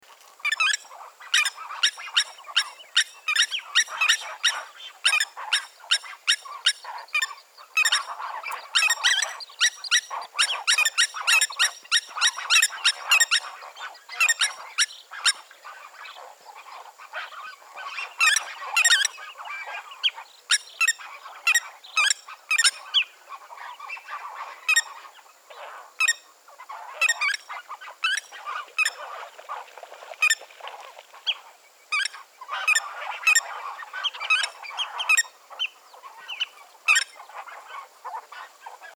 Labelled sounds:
Blacksmith Lapwing (Vanellus armatus)
- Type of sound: call
- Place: Lake Manyara National Park, road loop to lake, Babati, Arusha, Tanzania
- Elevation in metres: 950
- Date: 2017-10-31 09:09